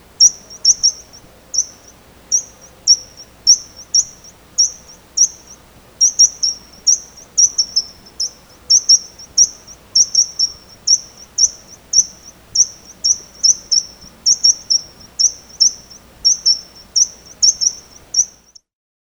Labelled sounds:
Chestnut-headed Tesia (Cettia castaneocoronata)
- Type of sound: call